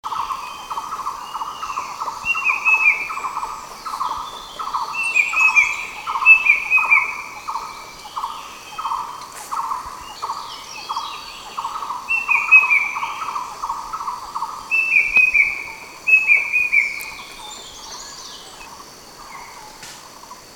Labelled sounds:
Banded Bay Cuckoo (Cacomantis sonneratii)
- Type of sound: song
- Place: River side, Nameri National Park, Assam, India
- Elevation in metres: 80
- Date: 2017-02-25 08:00
- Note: Two birds along the river